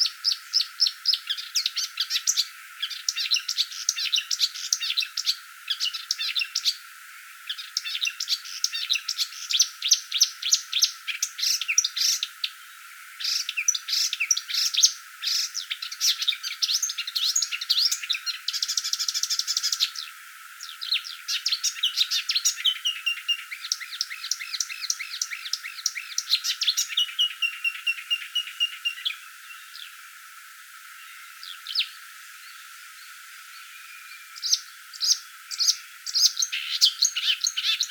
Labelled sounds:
Marsh Warbler (Acrocephalus palustris)